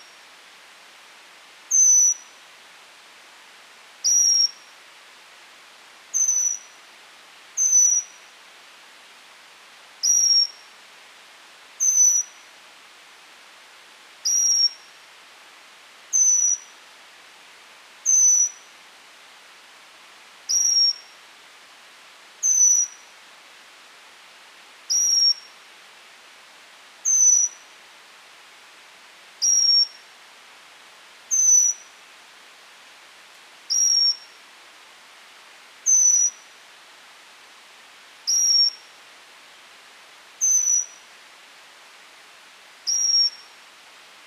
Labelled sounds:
Pygmy Cupwing (Pnoepyga pusilla)
- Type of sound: song